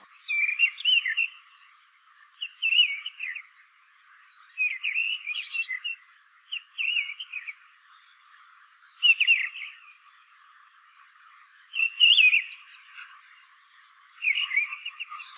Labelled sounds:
Mistle Thrush (Turdus viscivorus)
- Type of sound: song
- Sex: male
- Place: Anzegem, West Flanders, Flanders, Belgium
- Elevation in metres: 50
- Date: 2014-03-01 09:00